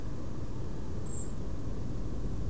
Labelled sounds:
Common Blackbird (Turdus merula)
- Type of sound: flight call, nocturnal flight call
- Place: Great Britain (near Hunmanby), North Yorkshire, England, United Kingdom
- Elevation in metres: 60
- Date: 2020-11-06 01:00